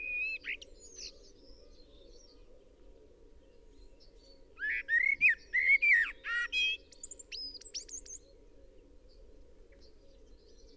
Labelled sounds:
Common Blackbird (Turdus merula)
- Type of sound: song